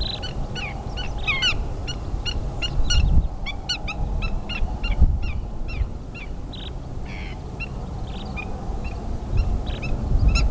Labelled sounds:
Black-winged Stilt (Himantopus himantopus)